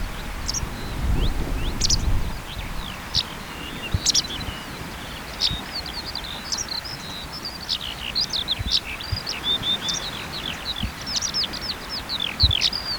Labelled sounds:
White Wagtail (Motacilla alba)
- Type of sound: call